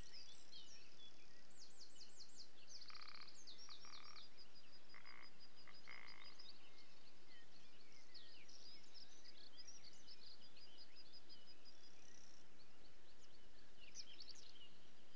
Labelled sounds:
Rock Ptarmigan (Lagopus muta)
- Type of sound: song